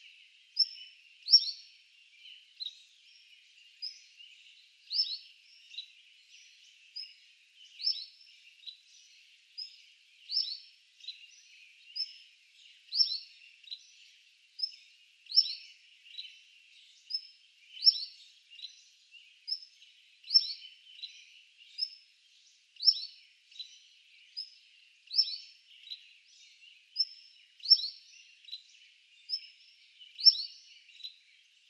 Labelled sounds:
Cordilleran Flycatcher (Empidonax occidentalis)
- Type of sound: song